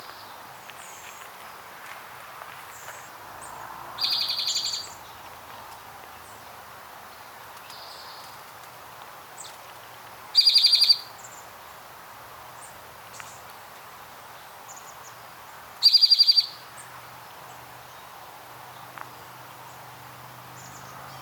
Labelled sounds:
Spotted Towhee (Pipilo maculatus)
- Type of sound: song
- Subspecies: oregonus
- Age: adult
- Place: Swan Lake, Victoria, B.C., Canada
- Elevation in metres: 10
- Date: 2021-07-10 18:00
- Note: 3 natural calls from single individual in dense bushes, with faint recording of second individual calling from much further away